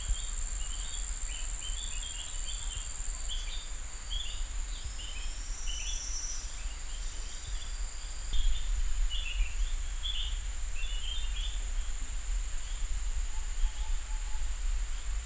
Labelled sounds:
Spectacled Bulbul (Ixodia erythropthalmos)
- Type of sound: song